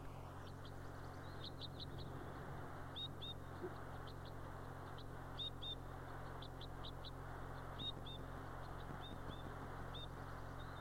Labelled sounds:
Two-barred Crossbill (Loxia leucoptera)
- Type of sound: call
- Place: Haparanda, Norrbotten, Sweden
- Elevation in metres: 10
- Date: 1996-06-09 06:30